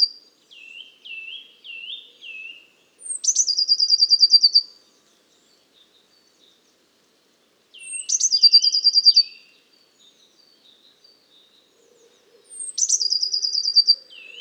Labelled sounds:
Eurasian Blue Tit (Cyanistes caeruleus)